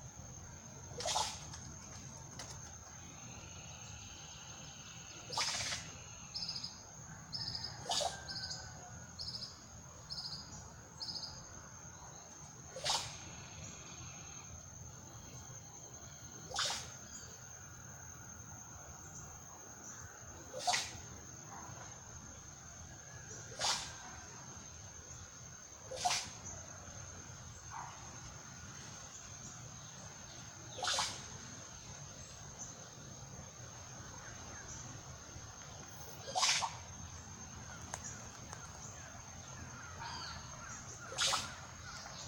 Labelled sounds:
Chestnut-headed Oropendola (Psarocolius wagleri)
- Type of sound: call